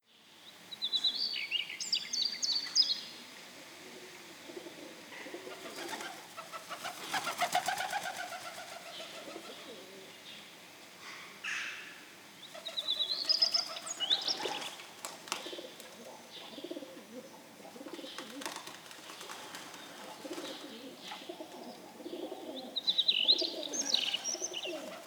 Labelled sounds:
Common Redstart (Phoenicurus phoenicurus)
- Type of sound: mimicry/imitation, song
- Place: Cordes-sur-Ciel, Tarn, Occitanie, France
- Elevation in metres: 280
- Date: 2020-05-03 08:00
- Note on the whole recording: Mimicry (more or less certain): Common Chiffchaff (song), European Crested Tit (call), Great Tit (song and call), Western Bonelli's Warbler (song), Common Linnet (song), European Serin (call), Eurasian Wren (song), Long-tailed Tit(call), Black Redstart (song), Eurasian Nuthatch (call), Common Blackbird(flight call), Eurasian Golden Oriole (song), Woodlark (call) and Cirl Bunting (alarm call). 15 species. High-pass filtered (1000Hz, 6dB)